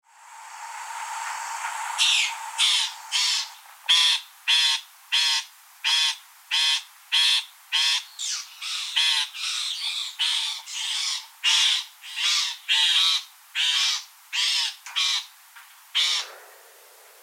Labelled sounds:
Loggerhead Shrike (Lanius ludovicianus)
- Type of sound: alarm call, begging call, call
- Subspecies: mearnsi
- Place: San Clemente Island, United States
- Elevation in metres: 110
- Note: Mixed calls from several captive birds